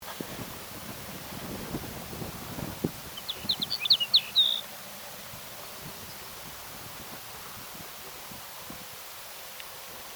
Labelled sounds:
Bell's Sparrow (Artemisiospiza belli)
- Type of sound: song
- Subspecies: canescens
- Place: Corn Creek Road, Clark County, Nevada, United States
- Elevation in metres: 900
- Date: 2018-05-01 09:00
- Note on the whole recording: In salt desert flats about 50ft away